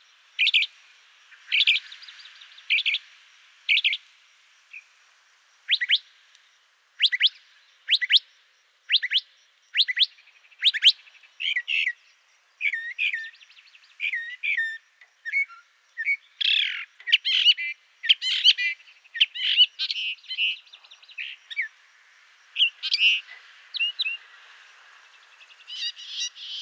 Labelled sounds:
Northern Mockingbird (Mimus polyglottos)
- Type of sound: song